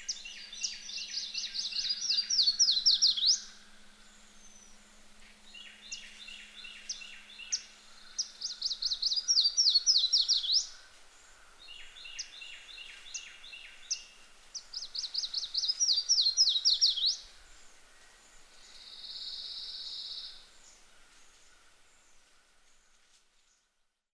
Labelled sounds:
Yellow-throated Warbler (Setophaga dominica)